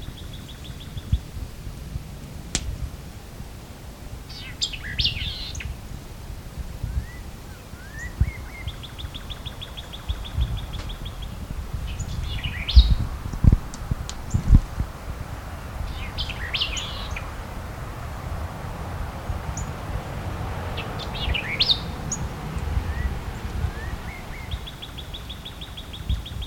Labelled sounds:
White-eyed Vireo (Vireo griseus)
- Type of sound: song